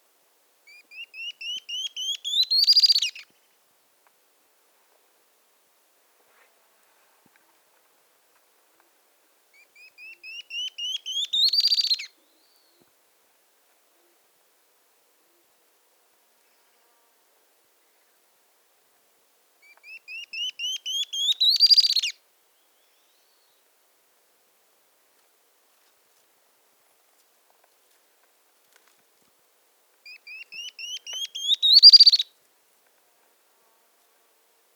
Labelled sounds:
Perija Thistletail (Asthenes perijana)
- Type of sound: song
- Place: Los Robles La Paz, Cesar, Colombia
- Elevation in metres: 3200
- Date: 2018-12-10 06:15